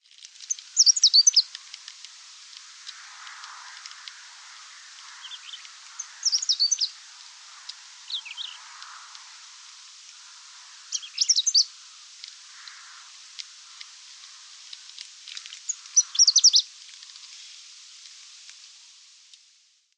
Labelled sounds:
Plain Leaf Warbler (Phylloscopus neglectus)
- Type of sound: song
- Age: adult
- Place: Parvar, Mahdishahr, Mazandaran Province, Iran
- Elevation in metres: 1900
- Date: 2019-04-28 12:00